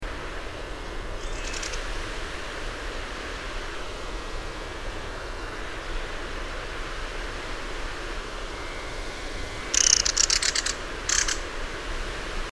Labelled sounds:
Mistle Thrush (Turdus viscivorus)
- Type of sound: copulation
- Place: Tarnawa Niżna, Bieszczady Mountains, Poland
- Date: 2010-04-01 14:00